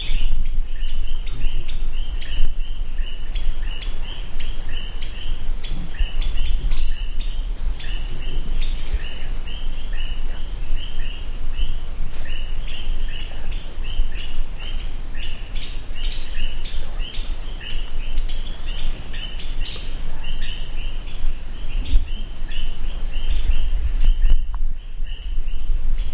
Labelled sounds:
Silvered Antbird (Sclateria naevia)
- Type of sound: call
- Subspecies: argentata
- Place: Sacha Lodge, Rio Napo, Orellana, Ecuador
- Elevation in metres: 200
- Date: 2010-08-21 17:18